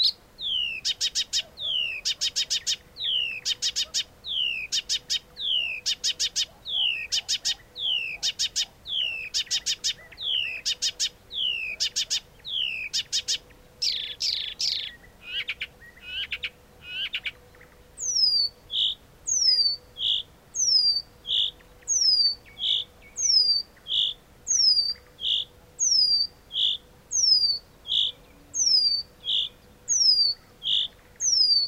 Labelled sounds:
Blyth's Reed Warbler (Acrocephalus dumetorum)
- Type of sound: song